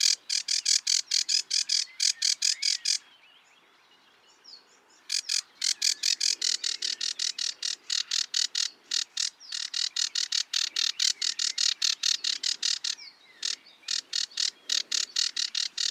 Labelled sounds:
Sedge Warbler (Acrocephalus schoenobaenus)
- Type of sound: song